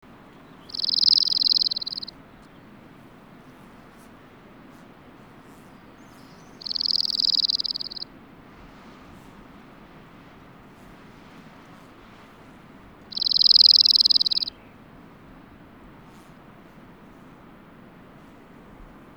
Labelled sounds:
Cirl Bunting (Emberiza cirlus)
- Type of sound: song
- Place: Évisa, Corse-du-Sud, Corsica, France
- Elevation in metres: 1400
- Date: 2001-03-23 19:00